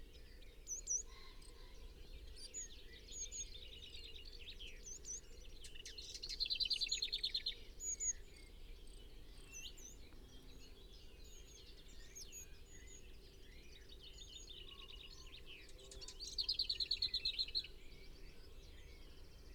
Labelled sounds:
Lesser Whitethroat (Curruca curruca)
- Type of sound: song